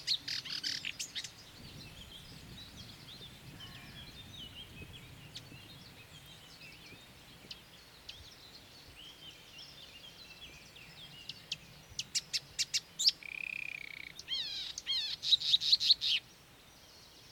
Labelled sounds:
Marsh Warbler (Acrocephalus palustris)
- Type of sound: song